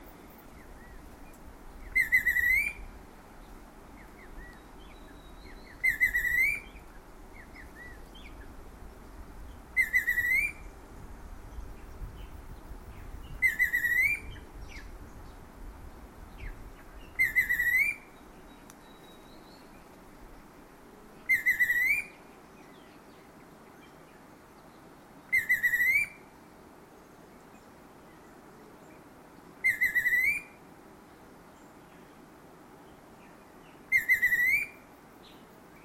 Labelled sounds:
Watkins's Antpitta (Grallaria watkinsi)
- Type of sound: call?
- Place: San Antonio road, Catacocha, Loja, Ecuador
- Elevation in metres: 1470
- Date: 2011-05-30 10:10
- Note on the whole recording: After playback. Distance to mic. 4m, different individual from other recordings from this date